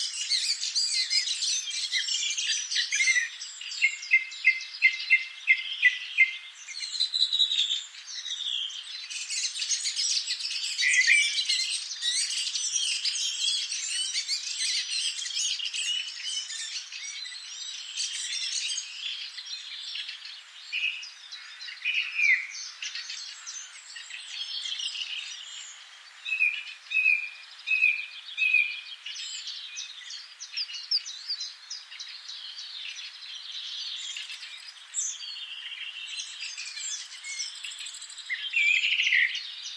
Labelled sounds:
Song Thrush (Turdus philomelos)
- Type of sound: song